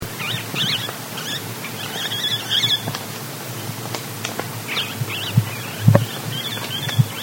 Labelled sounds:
Barred Parakeet (Bolborhynchus lineola)
- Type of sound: flight call
- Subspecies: tigrinus
- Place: Old rd Cochabamba - V. Tunari, Camp 1; Carrasco NP, Cochabamba, Bolivia
- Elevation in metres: 2500
- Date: 1996-03-07 6:52